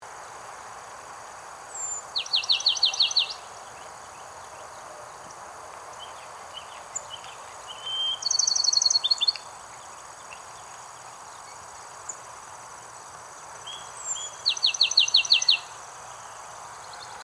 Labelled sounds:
Bachman's Sparrow (Peucaea aestivalis)
- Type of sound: song
- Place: Lewis Ocean Bays Heritage Preserve, Horry County, South Carolina, United States
- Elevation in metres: 10
- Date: 2023-09-03 07:30